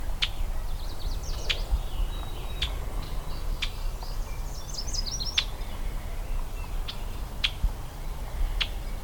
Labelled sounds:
Red-winged Blackbird (Agelaius phoeniceus)
- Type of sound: call
- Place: Michigan, Port Huron SGA, United States
- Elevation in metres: 250
- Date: 2008-06-19